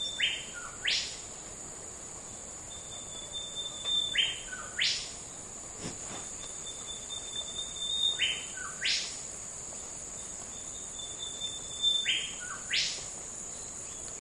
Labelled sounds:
Melanesian Whistler (Pachycephala chlorura)